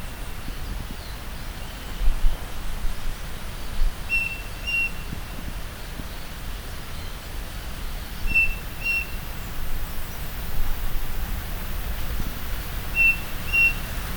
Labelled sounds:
Striped Cuckoo (Tapera naevia)
- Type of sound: song